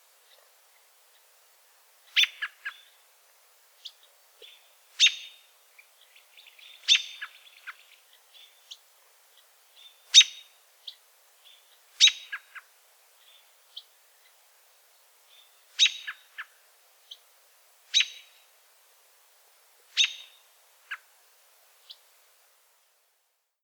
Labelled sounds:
American Robin (Turdus migratorius)
- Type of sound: call